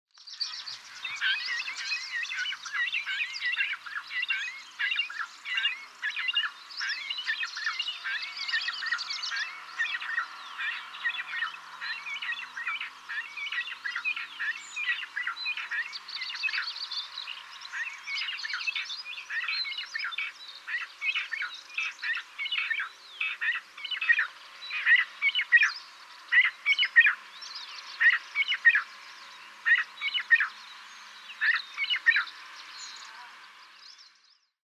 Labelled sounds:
Verreaux's Monal-Partridge (Tetraophasis obscurus)
- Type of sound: call
- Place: Beishan National Forest Park, Qinghai, China
- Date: 2019-07-06 06:00
- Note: Distant chorus of several birds